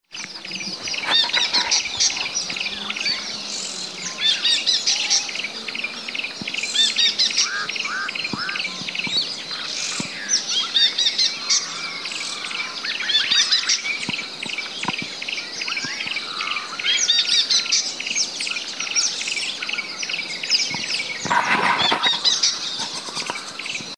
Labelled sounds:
Red-faced Cisticola (Cisticola erythrops)
- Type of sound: song
- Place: Arusha, Tanzania
- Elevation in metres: 1340
- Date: 2010-11-19 06:45
- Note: A species I know well from Rwanda. The race in this part of Tanzania has less variety in this call, more subdued in overall timbre and melody